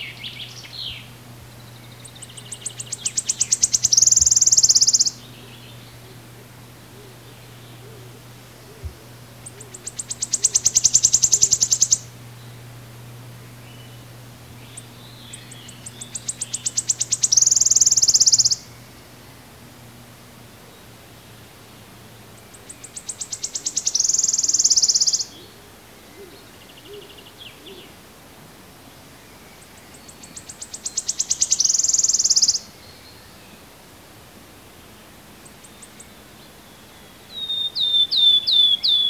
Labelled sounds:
Wood Warbler (Phylloscopus sibilatrix)